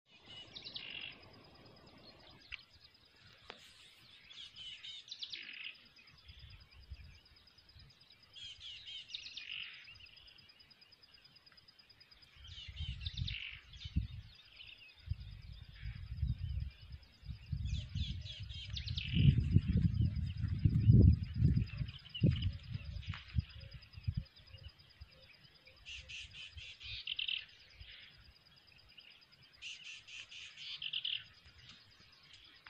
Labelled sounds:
Rattling Cisticola (Cisticola chiniana)
- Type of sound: call
- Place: Mandegee farm, oloitoktok, Kenya
- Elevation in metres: 1500
- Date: 2020-12-22 8:44